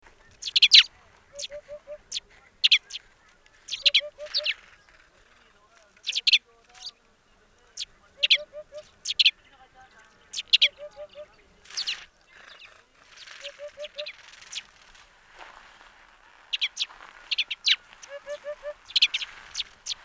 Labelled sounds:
Shelley's Sparrow (Passer shelleyi)
- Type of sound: call
- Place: Liben Plain, Ethiopia
- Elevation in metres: 1600
- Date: 2015-01-04 08:20
- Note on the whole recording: calls from three birds perched on a fence made of dead thornbushes around a small enclosure of ungrazed grassland surrounded by a very overgrazed plain